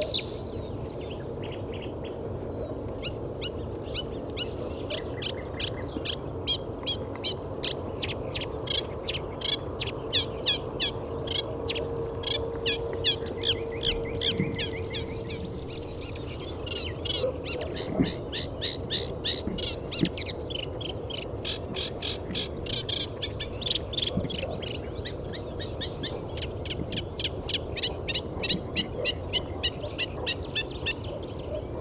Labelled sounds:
African Reed Warbler (Acrocephalus baeticatus)
- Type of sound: song